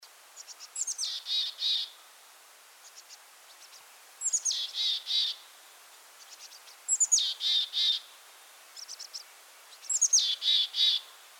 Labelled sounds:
Mountain Chickadee (Poecile gambeli)
- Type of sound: alarm call, call
- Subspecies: baileyae
- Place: Bluff Lake, San Bernardino Mountains, San Bernardino, California, United States
- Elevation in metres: 2300
- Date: 1995-06-22